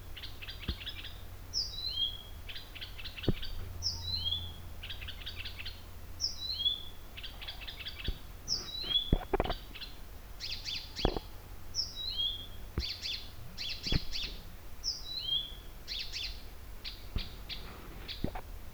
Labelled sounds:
Blyth's Reed Warbler (Acrocephalus dumetorum)
- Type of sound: song